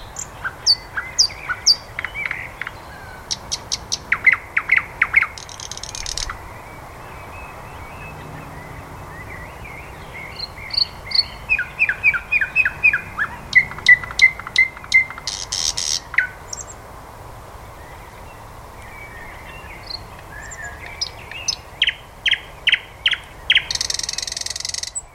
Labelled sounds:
Thrush Nightingale (Luscinia luscinia)
- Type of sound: song